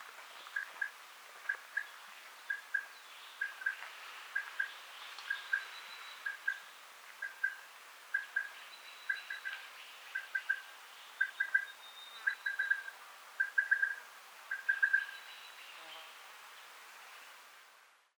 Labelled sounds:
Speckled Tinkerbird (Pogoniulus scolopaceus)
- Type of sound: song